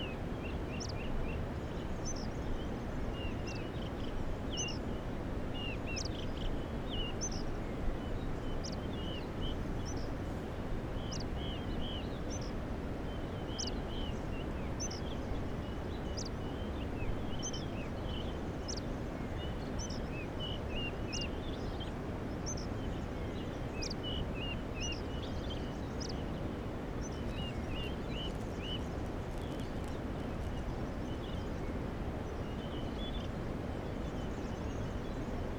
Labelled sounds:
Great Thrush (Turdus fuscater)
- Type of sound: song